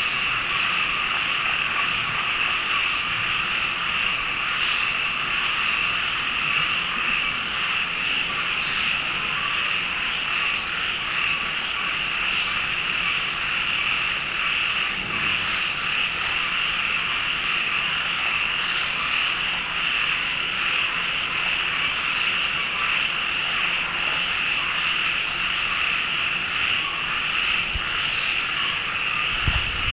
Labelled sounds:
Collared Scops Owl (Otus lettia)